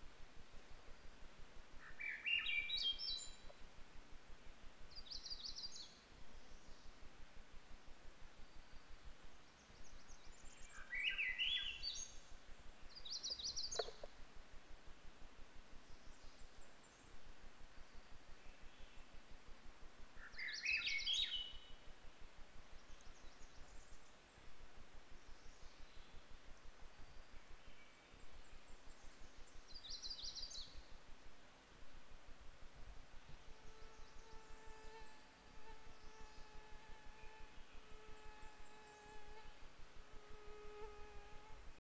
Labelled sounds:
Swainson's Thrush (Catharus ustulatus)
- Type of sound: song